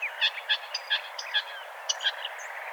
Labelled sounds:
Gambel's Quail (Callipepla gambelii)
- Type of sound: alarm call
- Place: Hereford, Cochise County, Arizona, United States
- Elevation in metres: 1500
- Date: 2020-01-25 08:00